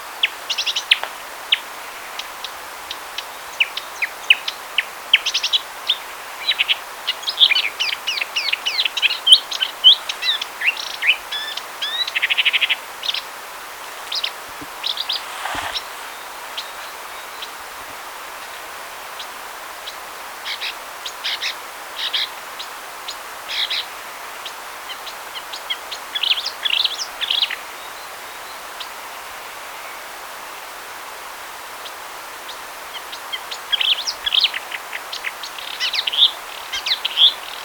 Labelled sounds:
Marsh Warbler (Acrocephalus palustris)
- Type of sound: song
- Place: Bentwoud, Zuid-Holland, Netherlands
- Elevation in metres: 0
- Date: 2004-06-06
- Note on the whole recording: Low-frequency filtered